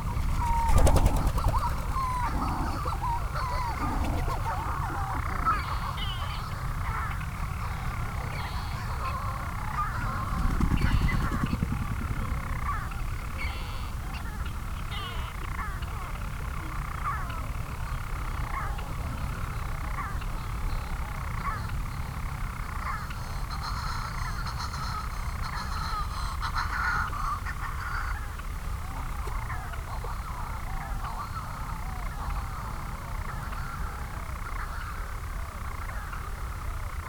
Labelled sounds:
Manx Shearwater (Puffinus puffinus)